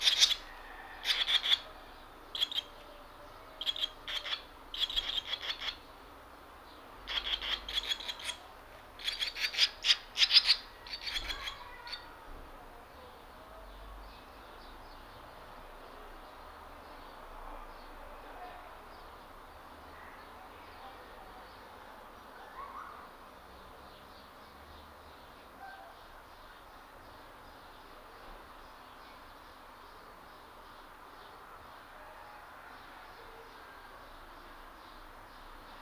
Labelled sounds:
Barn Swallow (Hirundo rustica)
- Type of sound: begging call